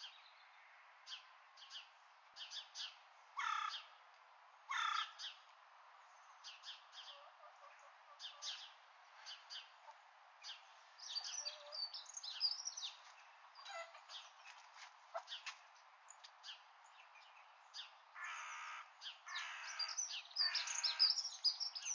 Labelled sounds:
Carrion Crow (Corvus corone)
- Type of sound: call